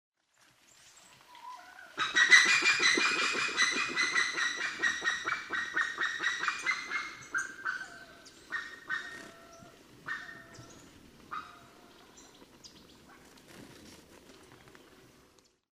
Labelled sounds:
Band-tailed Guan (Penelope argyrotis)
- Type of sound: Call
- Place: Chamicero del Perijá Proaves Reserve, Cesar, Colombia
- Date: 2021-11-11 17:00
- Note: Alarm call